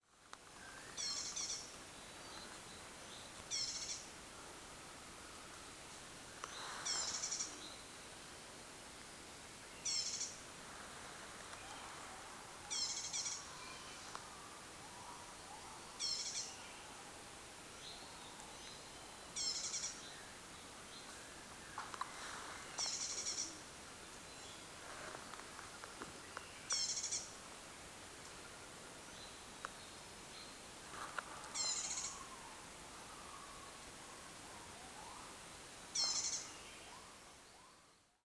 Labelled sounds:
Dark-necked Tailorbird (Orthotomus atrogularis)
- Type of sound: call, squeak, whine
- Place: Khlong Mon Substation, Khlong Saeng Wildlife Sanctuary, Suratthani Province, Thailand
- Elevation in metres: 140
- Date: 2016-03-12 06:35